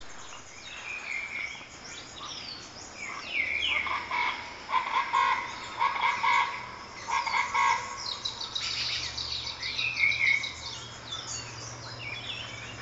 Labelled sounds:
Rufous-vented Chachalaca (Ortalis ruficauda)
- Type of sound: song
- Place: La Soledad Tunnel, 20 km NW Barinitas, Barinas, Venezuela
- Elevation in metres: 1600
- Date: 2011-03-02 08:30